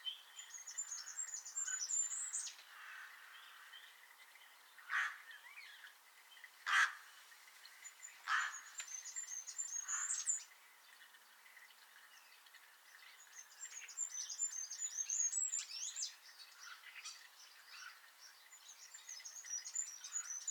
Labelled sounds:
Goldcrest (Regulus regulus)
- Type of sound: song